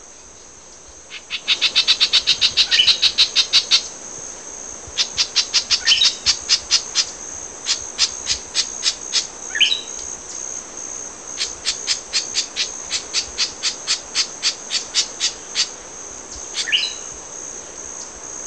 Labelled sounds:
Cozumel Vireo (Vireo bairdi)
- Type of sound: call
- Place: Cozumel Island, Quintana Roo, Mexico
- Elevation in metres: 0
- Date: 1998-12-01 07:00
- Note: ID certainty 100%. (Archiv. tape 71 side A track 49 seq. A)